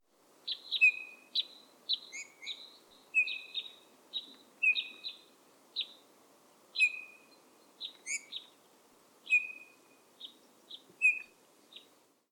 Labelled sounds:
Parrot Crossbill (Loxia pytyopsittacus)
- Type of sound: flight call
- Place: Stöcke, Umeå, Västerbottens län, Sweden
- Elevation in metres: 40
- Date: 2017-04-16 08:00